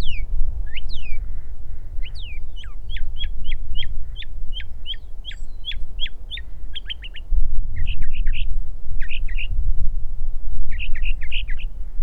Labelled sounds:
Northern Mockingbird (Mimus polyglottos)
- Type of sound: song